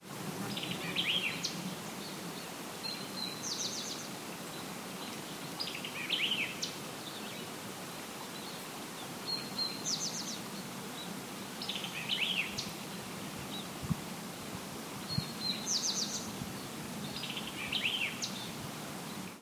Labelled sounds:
White-eyed Vireo (Vireo griseus)
- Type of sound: song
- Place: Pueblo Canyon, Los Alamos, Los Alamos County, New Mexico, United States
- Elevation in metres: 2100
- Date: 2015-05-13 08:30
- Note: The bird was not seen, and this recording was made in essentially the same location as previously reported by Steve Fettig and Mouser Williams, both of whom also got images of the bird. The recording has only been trimmed in length to isolate the bird of interest. Also in the recording is the repeated song of the Spotted Towhee. For comparison to what very well may be the same bird, see this site for Mouser Williams